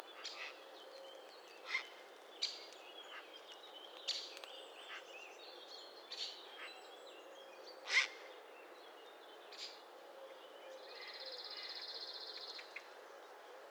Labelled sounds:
Grey Heron (Ardea cinerea)
- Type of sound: flight call
- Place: Écouflant, Maine-et-Loire, Pays de la Loire, France
- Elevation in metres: 30
- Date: 2020-07-19 07:00